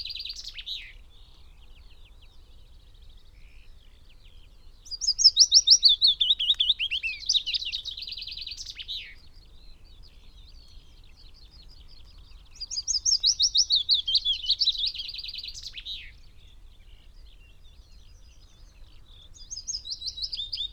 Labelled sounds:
Willow Warbler (Phylloscopus trochilus)
- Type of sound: song